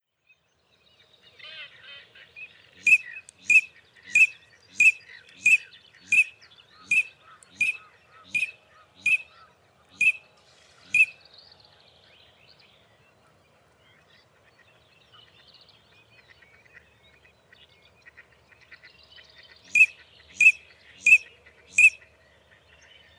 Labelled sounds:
Eurasian Teal (Anas crecca)
- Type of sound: call, song
- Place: Ratuträsket, Robertsfors Ö, Robertsfors Municipality, Västerbotten County, Sweden
- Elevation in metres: 20
- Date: 2022-04-24 23:00